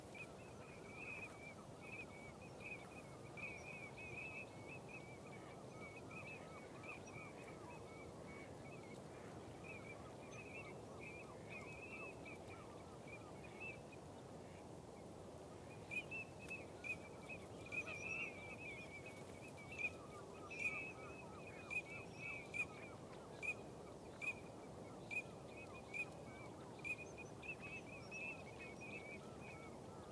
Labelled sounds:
Eurasian Teal (Anas crecca)
- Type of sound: call
- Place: Bergen op Zoom, Bergen op Zoom, Noord-Brabant, Netherlands
- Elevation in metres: 0
- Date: 2016-02-17 08:59